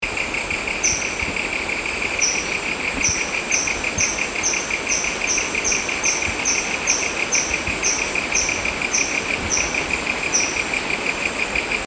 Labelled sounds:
Painted Tody-Flycatcher (Todirostrum pictum)
- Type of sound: call
- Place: 5km north of Pres. Figueiredo, AM, Brazil
- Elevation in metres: 90
- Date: 2018-10-07 07:00